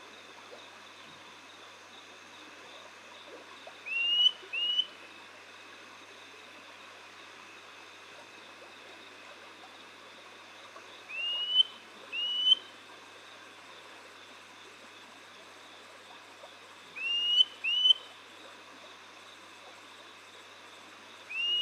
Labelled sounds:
Madagascar Wagtail (Motacilla flaviventris)
- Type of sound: call